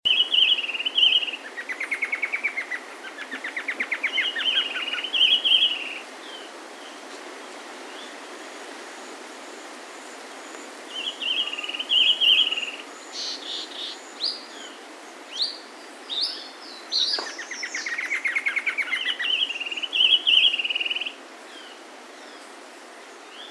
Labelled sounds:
Large-billed Antwren (Herpsilochmus longirostris)
- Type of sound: duet, song
- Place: 10 km S Pocone on Transpantaneira, Mato Grosso, Brazil
- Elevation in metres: 115
- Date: 2011-02-23 08:25